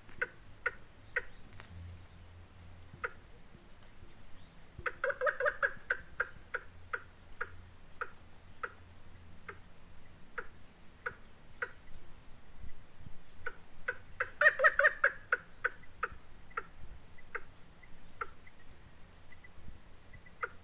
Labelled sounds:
Andean Motmot (Momotus aequatorialis)